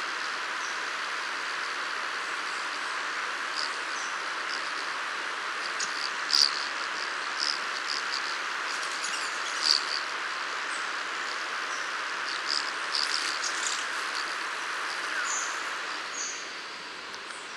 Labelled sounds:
Amethyst Woodstar (Calliphlox amethystina)
- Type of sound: wing whirring